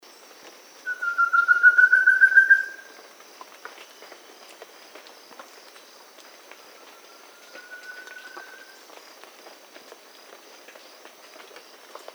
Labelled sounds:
Thicket Antpitta (Hylopezus dives)
- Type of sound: song
- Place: Arenal Volcano National Park (near El Castillo), San Carlos, Provincia de Alajuela, Costa Rica
- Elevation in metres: 600
- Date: 2021-01-12 07:30